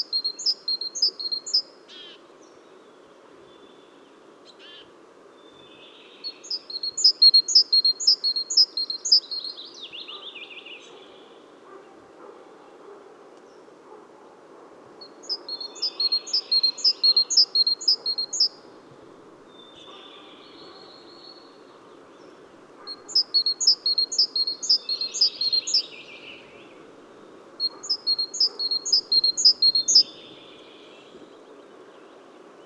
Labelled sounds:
Great Tit (Parus major)
- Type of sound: song